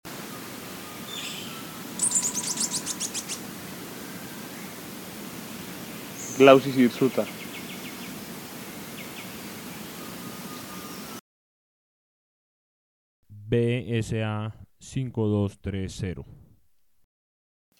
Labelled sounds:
Rufous-breasted Hermit (Glaucis hirsutus)
- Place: SFF Los Colorados, Colombia
- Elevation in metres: 300
- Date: 1996-01-08
- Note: Grabado por Mauricio Alvarez Rebolledo el 8/1/1996 en Santuario Los Colorados en Bolívar a los 300m msnm